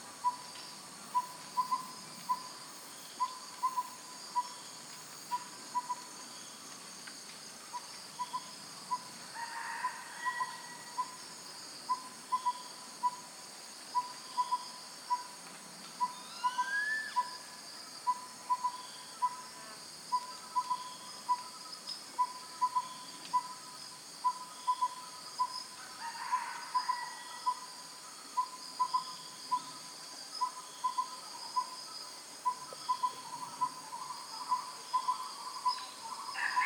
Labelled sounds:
Collared Owlet (Taenioptynx brodiei)
- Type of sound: song
- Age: adult
- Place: Khao Yai NP, Thailand
- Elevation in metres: 750
- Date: 2023-03-16 18:00